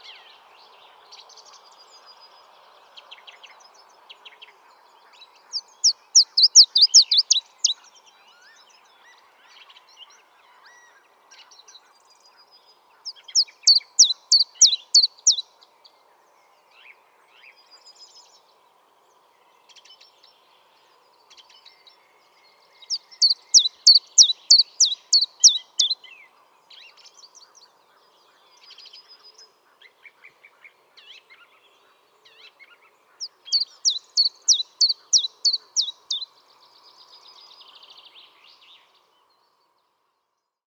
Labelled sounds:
Common Chiffchaff (Phylloscopus collybita)
- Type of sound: song